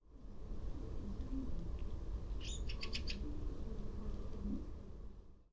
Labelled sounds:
Fieldfare (Turdus pilaris)
- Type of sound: flight call
- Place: Norwich, Norfolk, England, United Kingdom
- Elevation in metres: 10
- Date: 2020-11-07 00:30